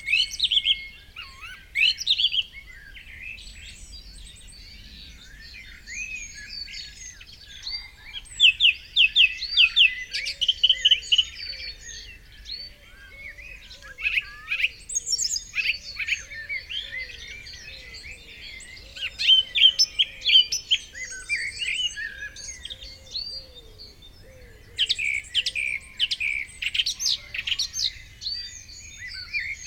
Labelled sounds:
Song Thrush (Turdus philomelos)
- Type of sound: song